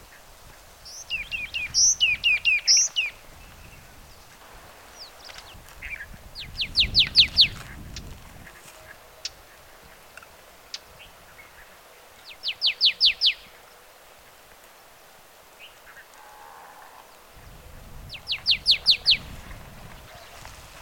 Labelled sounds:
White-naped Tit (Machlolophus nuchalis)
- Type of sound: song
- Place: Balachod Nani, Kutch, Gujarat, India
- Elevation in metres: 130
- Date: 2012-02-20 17:00
- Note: One bird in treetops. Phot Mahadew Forest